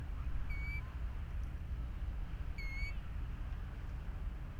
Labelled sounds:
European Golden Plover (Pluvialis apricaria)
- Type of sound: call, flight call
- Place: Grenen, Skagen, Frederikshavn Municipality, North Denmark Region, Denmark
- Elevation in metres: 0
- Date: 2022-08-14 09:00